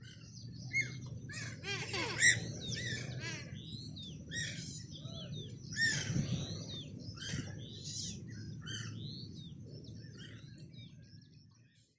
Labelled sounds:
Grey-headed Swamphen (Porphyrio poliocephalus)
- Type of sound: call, song
- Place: Jagadishpur, South 24 Parganas, West Bengal, India
- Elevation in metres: 10
- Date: 2019-02-21 08:30